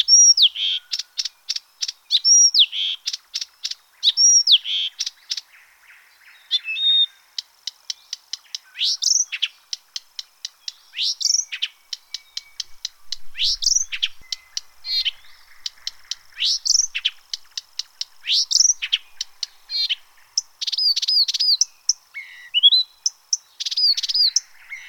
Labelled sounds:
Blyth's Reed Warbler (Acrocephalus dumetorum)